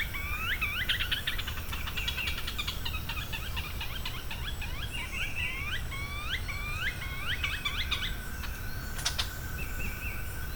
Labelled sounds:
Northern Barred Woodcreeper (Dendrocolaptes sanctithomae)
- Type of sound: song